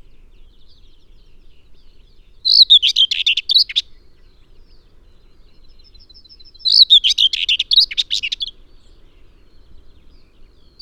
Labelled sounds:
Common Whitethroat (Curruca communis)
- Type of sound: song